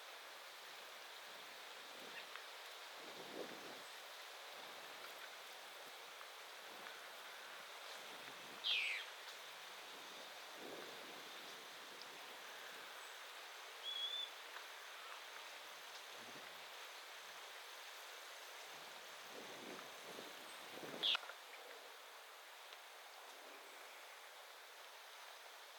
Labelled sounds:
Plain-crested Elaenia (Elaenia cristata)
- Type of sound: call